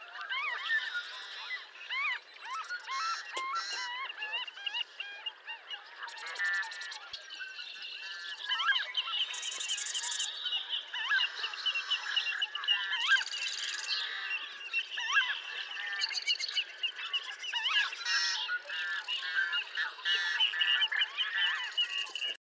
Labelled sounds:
Franklin's Gull (Leucophaeus pipixcan)
- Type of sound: call